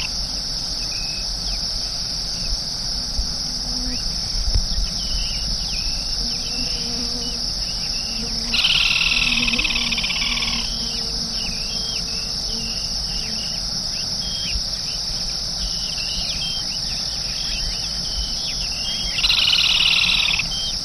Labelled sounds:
Rufous-faced Crake (Laterallus xenopterus)
- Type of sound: song